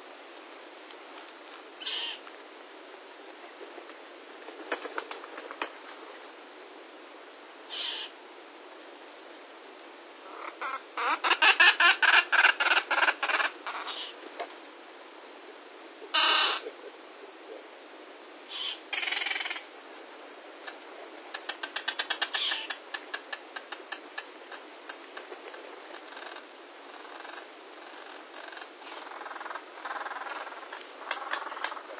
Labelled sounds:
Black Noddy (Anous minutus)
- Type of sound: call